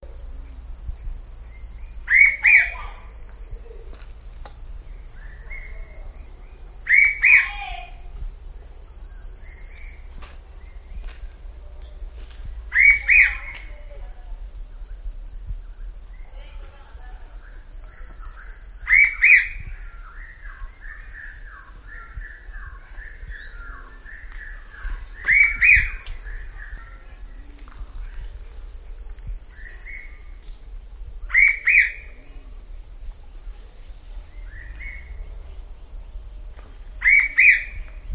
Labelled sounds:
Elegant Pitta (Pitta elegans)
- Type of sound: call, song
- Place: Komodo, Kabupaten Manggarai Barat, Nusa Tenggara Timur, Indonesia
- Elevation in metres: 10
- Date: 2015-07-29 15:30